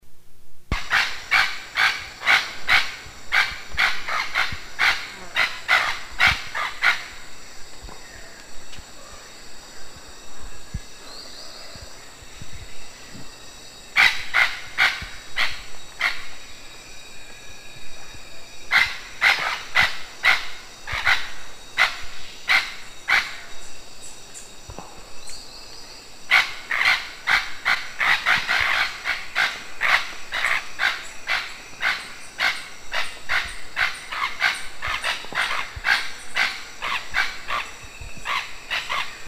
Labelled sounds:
Curl-crested Aracari (Pteroglossus beauharnaisii)
- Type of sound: call
- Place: Rio Purus, state of Acre, Brazil
- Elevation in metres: 100
- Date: 2007-08-26 07:00
- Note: small flock on canopy of land forest